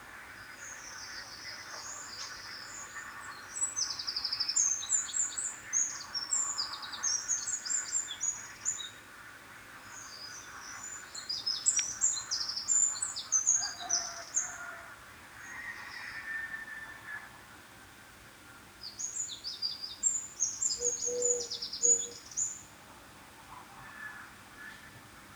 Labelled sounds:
Eurasian Wren (Troglodytes troglodytes)
- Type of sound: song